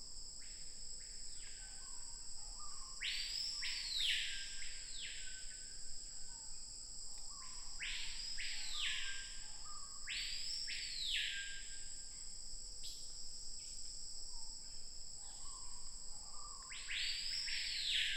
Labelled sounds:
Screaming Piha (Lipaugus vociferans)
- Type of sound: song